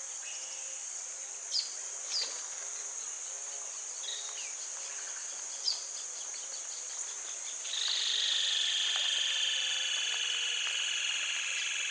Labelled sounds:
Black-billed Seed Finch (Sporophila atrirostris)